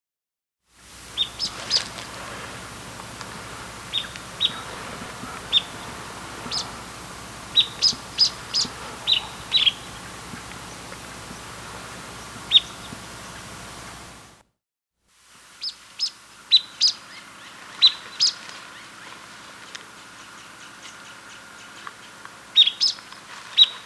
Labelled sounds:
Bar-throated Minla (Actinodura strigula)
- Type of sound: alarm call, call
- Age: adult
- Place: Phulchowki, Nepal
- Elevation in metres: 2700
- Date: 1992-02-25 09:00